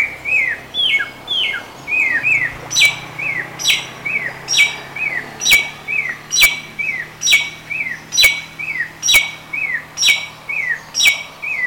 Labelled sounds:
Bare-throated Whistler (Pachycephala nudigula)
- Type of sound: song